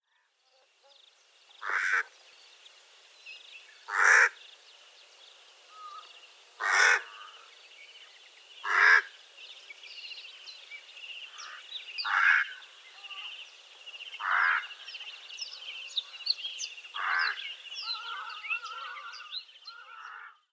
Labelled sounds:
Pied Crow (Corvus albus)
- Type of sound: flight call
- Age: adult
- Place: City of Matlosana, Southern DC, North West, South Africa
- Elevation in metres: 1400
- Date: 2019-11-28 06:00